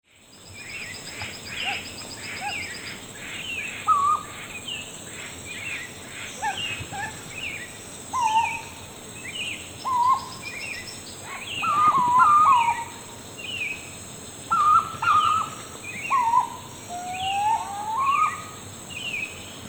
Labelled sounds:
Purple-throated Fruitcrow (Querula purpurata)
- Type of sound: begging call, call, song
- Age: juvenile
- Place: Esmeraldas: Trinidad, Rio Cayapas, Ecuador
- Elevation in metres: 40